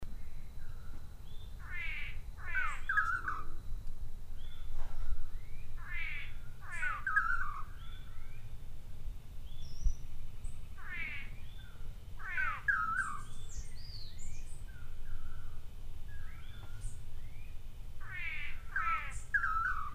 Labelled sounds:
Lance-tailed Manakin (Chiroxiphia lanceolata)
- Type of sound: song
- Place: San Isidro (Predio Corponor), vereda El Tabiro, San Cayetano, Norte de Santander, Colombia
- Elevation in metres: 380
- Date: 2009-12-16 08:00
- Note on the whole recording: BSA 721